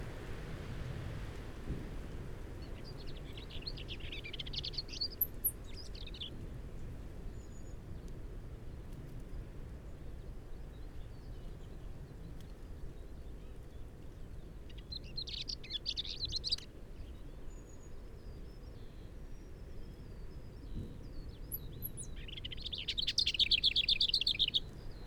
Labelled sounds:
Lesser Whitethroat (Curruca curruca)
- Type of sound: song
- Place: Ryedale District (near West Lutton), North Yorkshire, England, United Kingdom
- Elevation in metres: 100
- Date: 2017-05-01 07:33